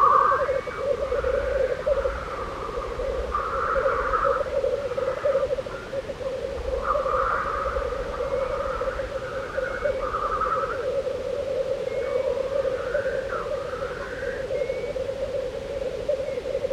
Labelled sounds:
Black Grouse (Lyrurus tetrix)
- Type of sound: song